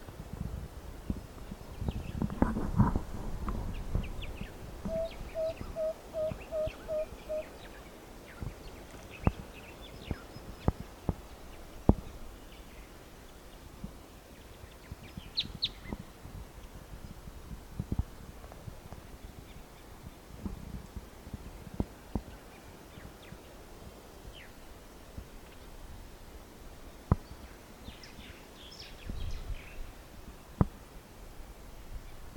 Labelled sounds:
Acacia Pied Barbet (Tricholaema leucomelas)
- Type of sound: call